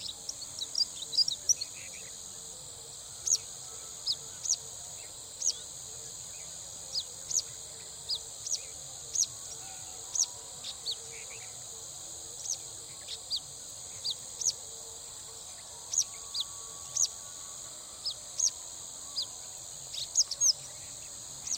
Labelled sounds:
Bengal Bush Lark (Mirafra assamica)
- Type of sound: song